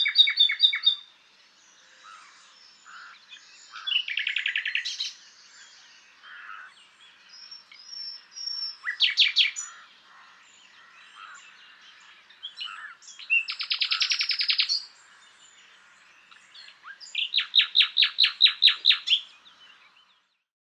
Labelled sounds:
Common Nightingale (Luscinia megarhynchos)
- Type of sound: song